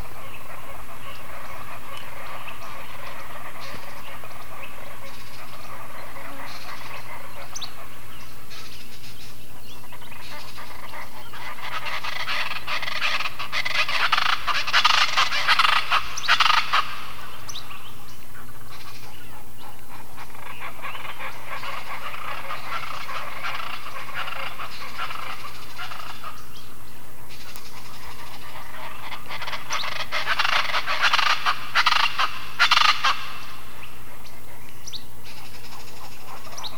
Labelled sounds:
West Mexican Chachalaca (Ortalis poliocephala)
- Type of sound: song